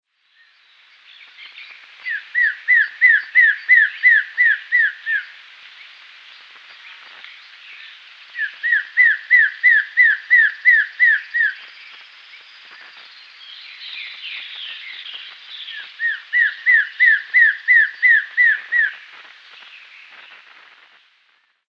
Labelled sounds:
White-bearded Antshrike (Biatas nigropectus)
- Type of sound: song
- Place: PP Cruce Caballero, Misiones, Argentina
- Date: 2001-11-02